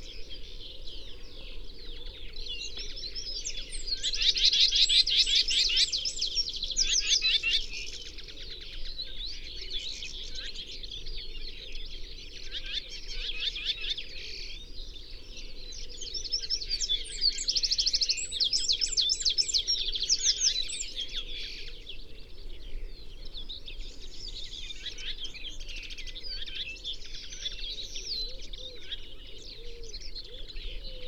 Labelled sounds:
Common Whitethroat (Curruca communis)
- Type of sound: song